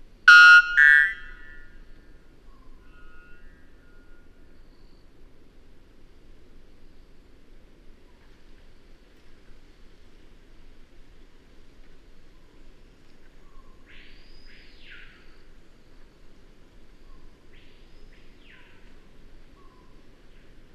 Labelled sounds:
White Bellbird (Procnias albus)
- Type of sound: song